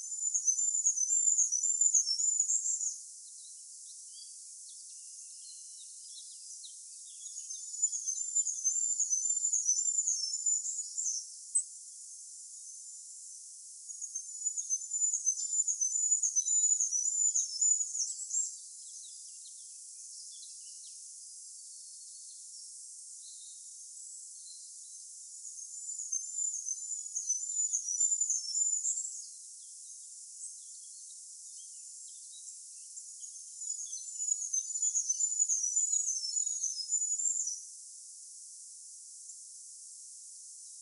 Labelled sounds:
Goldcrest (Regulus regulus)
- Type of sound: song